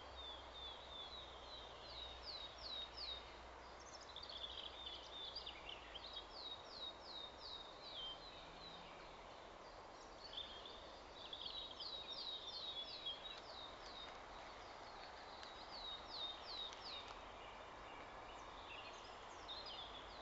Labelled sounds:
Willow Tit (Poecile montanus)